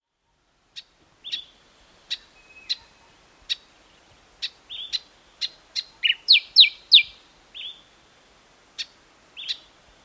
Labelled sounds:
Grey Sunbird (Cyanomitra veroxii)
- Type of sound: song
- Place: Bathurst, Kap River District, Eastern Cape, South Africa
- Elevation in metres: 190
- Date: 2021-02-19 09:14
- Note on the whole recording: Calling from the top of a low shrub in riverine valley bush